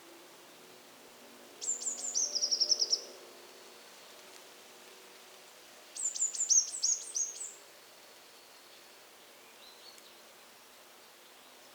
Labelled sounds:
Eurasian Blue Tit (Cyanistes caeruleus)
- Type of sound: song